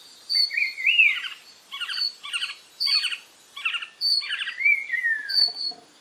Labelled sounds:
Yellow-tufted Woodpecker (Melanerpes cruentatus)
- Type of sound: song
- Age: adult
- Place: Sinop, Mato Grosso, Estrada Clotilde, Brazil
- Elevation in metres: 380
- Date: 2022-09-21 10:32
- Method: in the hand